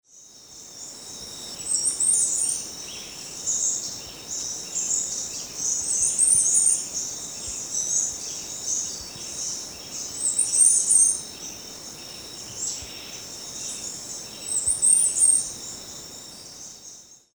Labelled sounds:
Chestnut-capped Brushfinch (Arremon brunneinucha)
- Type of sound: song
- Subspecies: inornatus
- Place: Esmeraldas: Reserva Jatun Sacha de Bilsa, Ecuador
- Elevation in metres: 550